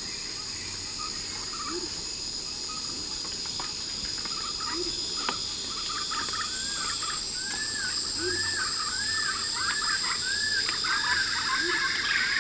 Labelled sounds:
White-fronted Nunbird (Monasa morphoeus)
- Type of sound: song